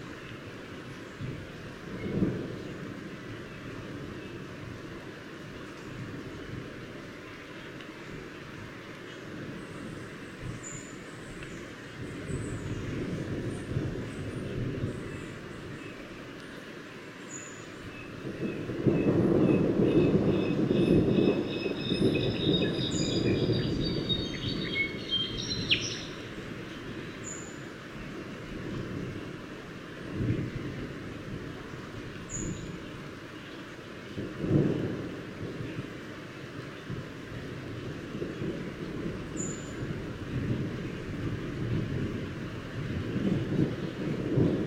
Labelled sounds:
Brown-backed Solitaire (Myadestes occidentalis)
- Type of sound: song